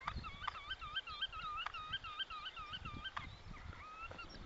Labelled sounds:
Black-tailed Godwit (Limosa limosa)
- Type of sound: call, flight call
- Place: Poretskiy rayon, Chuvashia, Russian Federation
- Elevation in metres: 70
- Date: 2013-06-09 12:30